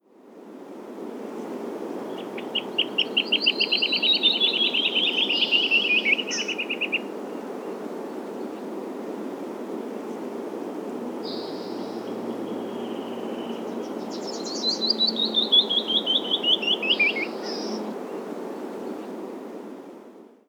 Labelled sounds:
Canyon Wren (Catherpes mexicanus)
- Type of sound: song
- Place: Coon Creek Trail, Montana de Oro State Park, California, United States
- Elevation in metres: 50
- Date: 2022-05-22 9:22